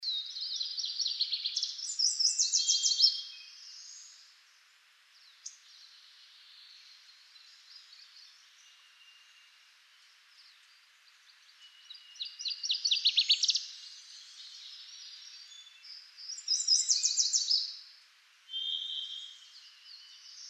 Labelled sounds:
American Yellow Warbler (Setophaga aestiva)
- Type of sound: song
- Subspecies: rubiginosa
- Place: Fish Creek, near Hyder, Alaska, United States
- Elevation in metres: 40
- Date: 2014-06-23 14:06